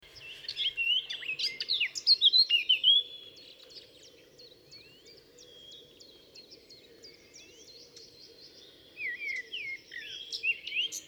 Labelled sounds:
Eurasian Blackcap (Sylvia atricapilla)
- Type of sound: mimicry/imitation, song
- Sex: male
- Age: adult
- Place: Helgøya, Ringsaker, Hedmark, Norway
- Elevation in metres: 280
- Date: 2021-05-14 06:44
- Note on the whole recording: Fieldfare imitations